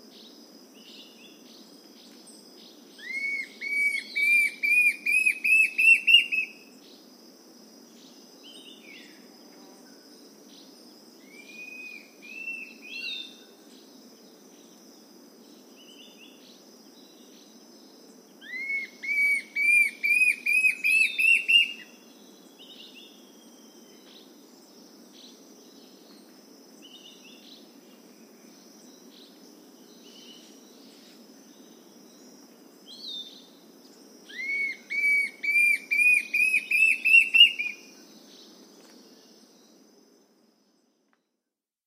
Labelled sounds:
Tufted Antshrike (Mackenziaena severa)
- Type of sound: song